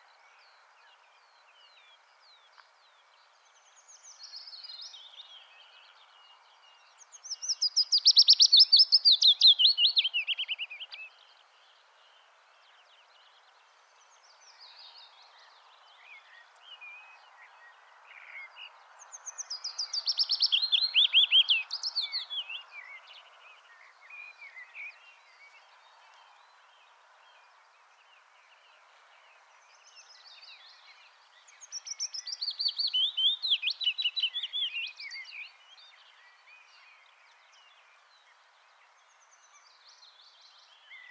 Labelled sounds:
Willow Warbler (Phylloscopus trochilus)
- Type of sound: song